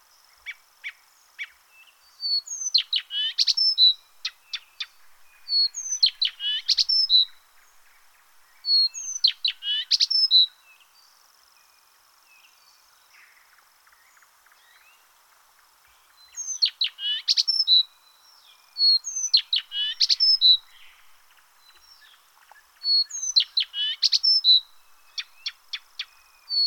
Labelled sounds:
Blyth's Reed Warbler (Acrocephalus dumetorum)